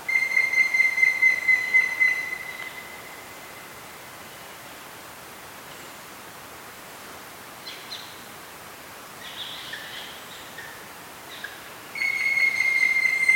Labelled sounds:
Grey-headed Woodpecker (Picus canus)